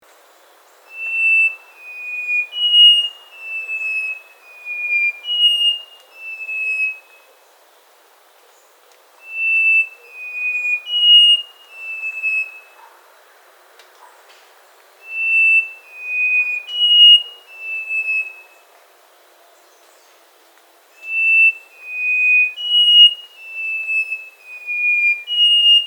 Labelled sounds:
Chestnut-breasted Wren (Cyphorhinus thoracicus)
- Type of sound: song
- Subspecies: dichrous
- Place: Colombia El 18, Valle del Cauca, Colombia
- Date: 2008-07-17 08:30